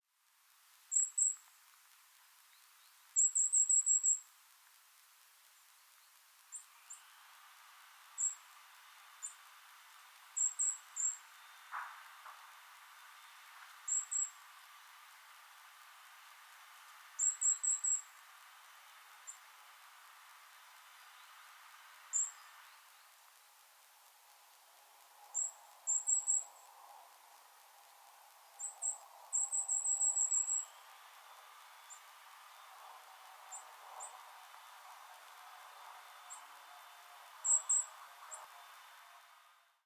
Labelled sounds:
Goldcrest (Regulus regulus)
- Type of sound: call
- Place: Parco giochi Pubblico (near Sant'Albano), Provincia di Pavia, Lombardia, Italy
- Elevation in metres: 600
- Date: 2021-12-01 10:44